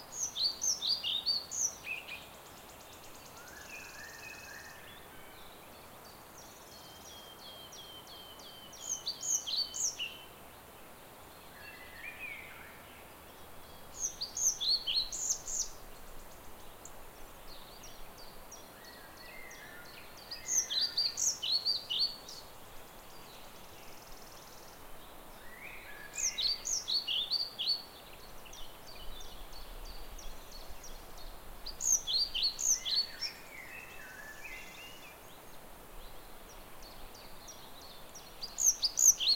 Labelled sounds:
European Pied Flycatcher (Ficedula hypoleuca)
- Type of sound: song